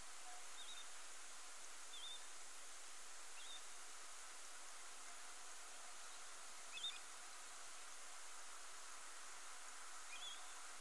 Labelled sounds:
American Golden Plover (Pluvialis dominica)
- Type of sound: nocturnal flight call
- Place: Ireland (near Ballyvoge), Cork, County Cork, Ireland
- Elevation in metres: 20
- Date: 2021-10-16 00:30
- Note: Bird present at Lissagriffin recorded with SM Micro